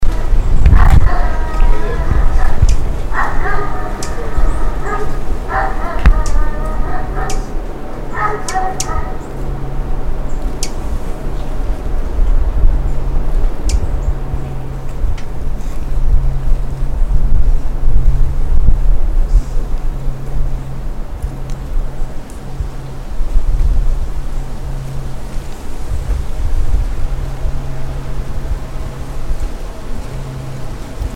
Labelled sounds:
Longuemare's Sunangel (Heliangelus clarisse)
- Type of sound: call
- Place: Soata (Reserva de Aves para Amazilia castaneiventris y Macroagelaius), Colombia
- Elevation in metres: 2000
- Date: 2012-02-08 07:52